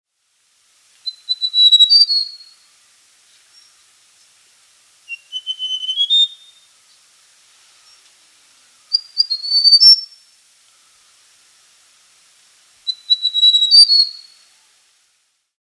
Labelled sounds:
Mountain Tailorbird (Phyllergates cucullatus)
- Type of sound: song
- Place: Kori La, Bhutan
- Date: 1999-04-19